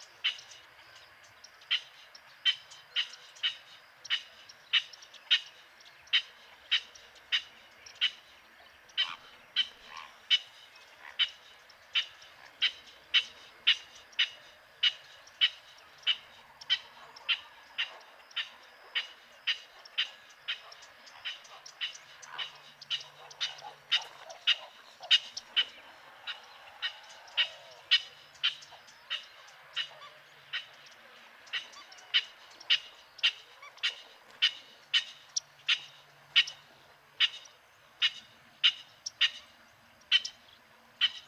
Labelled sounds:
King Rail (Rallus elegans)
- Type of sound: call